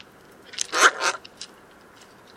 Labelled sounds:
Hooded Crow (Corvus cornix)
- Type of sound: call, Surprise call
- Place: Berlin-Kreuzberg, Germany
- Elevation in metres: 40
- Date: 2022-10-05 08:08